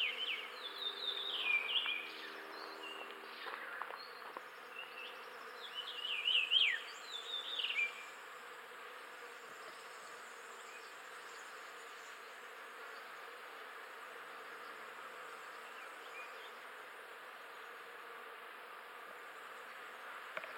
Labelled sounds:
Blue Rock Thrush (Monticola solitarius)
- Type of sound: song